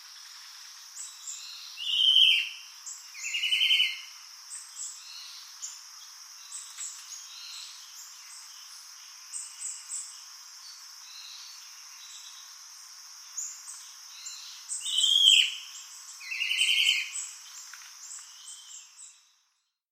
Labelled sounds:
Spotted Woodcreeper (Xiphorhynchus erythropygius)
- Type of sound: call
- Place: Un Poco del Choco, Pichincha, Ecuador
- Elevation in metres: 1200
- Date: 2014-11-25 15:30